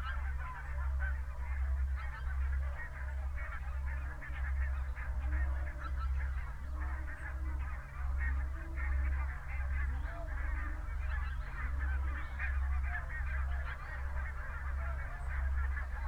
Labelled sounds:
Barnacle Goose (Branta leucopsis)